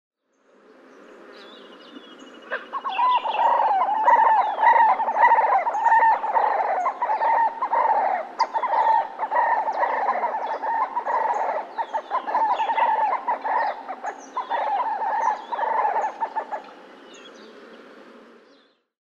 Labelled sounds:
Ross's Turaco (Tauraco rossae)
- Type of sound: song
- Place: Mutinondo Wilderness area, Northern Province, Zambia
- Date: 2016-09-13 08:30
- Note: Duet song